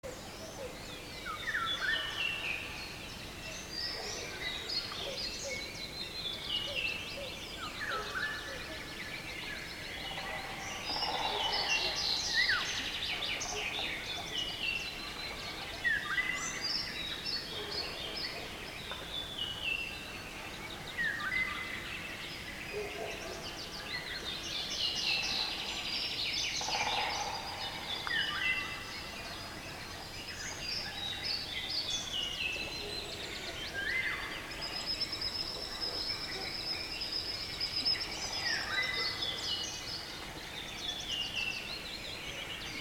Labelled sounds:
Eurasian Golden Oriole (Oriolus oriolus)
- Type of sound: song
- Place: Kokshamary, Zvenigovsky District, Mari El Republic, Russian Federation
- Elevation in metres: 50
- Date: 2021-05-11 05:30